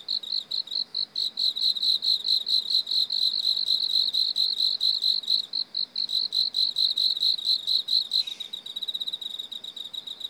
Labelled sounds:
Japanese burrowing cricket (Velarifictorus micado)
- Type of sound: calling song